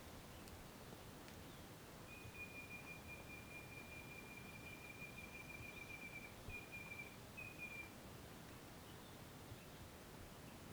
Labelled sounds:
Equatorial Antpitta (Grallaria saturata)
- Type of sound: song
- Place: Cerro Páramo de Miraflores, Colombia
- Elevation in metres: 3400
- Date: 2024-03-03 06:00